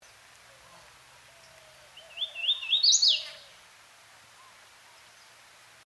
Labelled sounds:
Hooded Warbler (Setophaga citrina)
- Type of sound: song
- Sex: male
- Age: adult
- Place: Cibola Valley Conservation Area, La Paz County, Arizona, United States
- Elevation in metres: 80
- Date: 2020-06-03 06:30
- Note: About 10m away atop a cottonwood/willow stand. Possibly the same individual detected in the same area on 5/25/2020